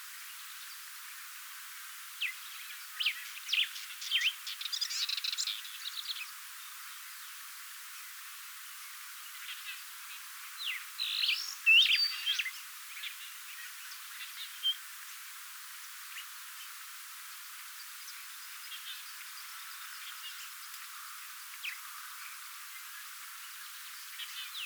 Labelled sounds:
House Wren (Troglodytes aedon)
- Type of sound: song